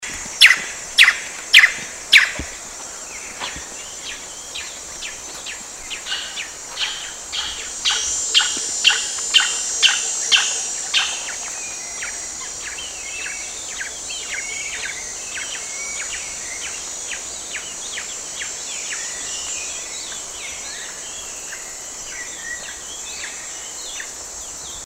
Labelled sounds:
Crested Coua (Coua cristata)
- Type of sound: call
- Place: Berenty Reserve, Toliara Prov., Madagascar
- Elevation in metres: 160
- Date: 2013-12-11 08:30